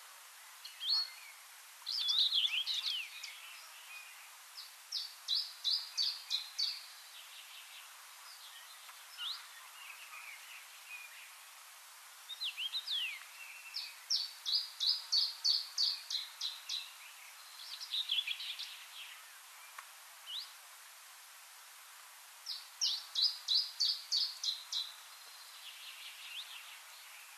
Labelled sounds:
Common Chiffchaff (Phylloscopus collybita)
- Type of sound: song